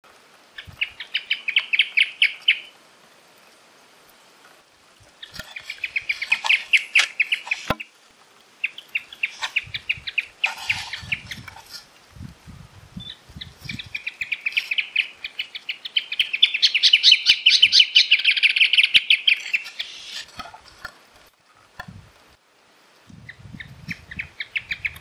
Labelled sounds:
Band-tailed Hornero (Furnarius figulus)
- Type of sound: song
- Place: Britânia, Goiás, Brazil
- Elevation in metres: 280
- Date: 2018-08-25 10:41